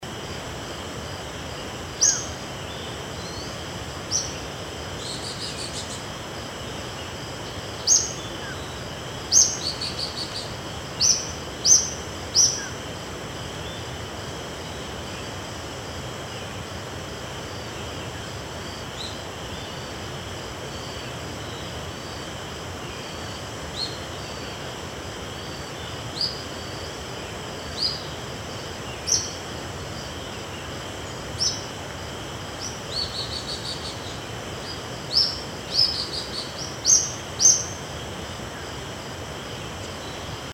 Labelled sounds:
Olive-faced Flatbill (Tolmomyias viridiceps)
- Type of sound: call, song
- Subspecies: viridiceps
- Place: Zamora-Chinchipe: 'Cabañas Yankuam' 2 km S Las Orchideas, Nangaritza Valley, Ecuador
- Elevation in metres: 900
- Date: 2008-02-10 06:30
- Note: clearing in humid forest